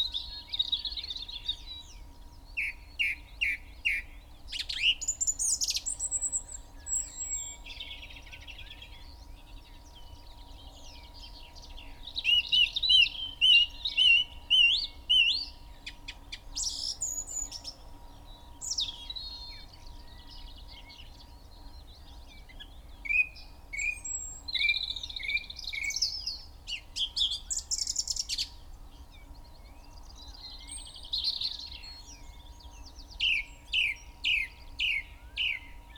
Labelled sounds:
Song Thrush (Turdus philomelos)
- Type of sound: song